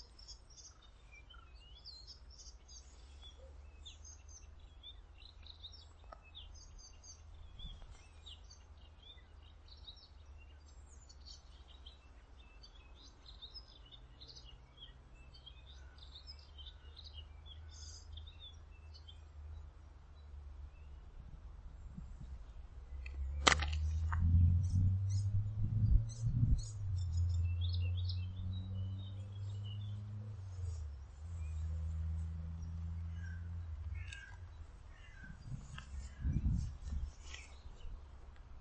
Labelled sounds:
Icterine Warbler (Hippolais icterina)
- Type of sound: song